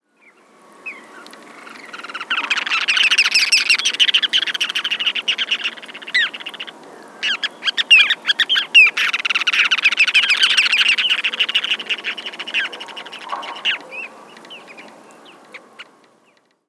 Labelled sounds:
Ruddy Turnstone (Arenaria interpres)
- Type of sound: alarm call, call
- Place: Praia de Mañóns, Boiro, Galicia, Spain
- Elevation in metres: 0
- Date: 2023-10-14 11:00
- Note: A small group foraging on the seaweed